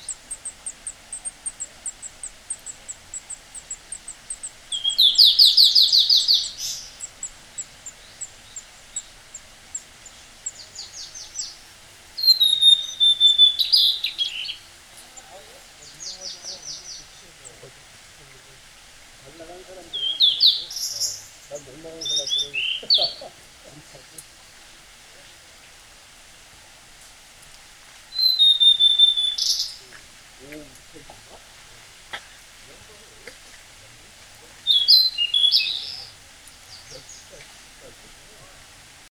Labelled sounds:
Blue-and-white Flycatcher (Cyanoptila cyanomelana)
- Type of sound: song